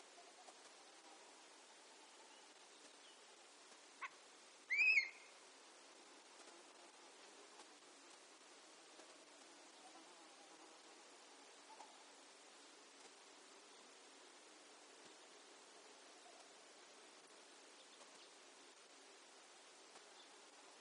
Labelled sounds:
Canada Jay (Perisoreus canadensis)
- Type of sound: call